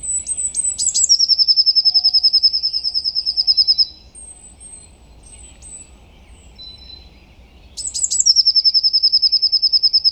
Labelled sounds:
Eurasian Blue Tit (Cyanistes caeruleus)
- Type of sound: song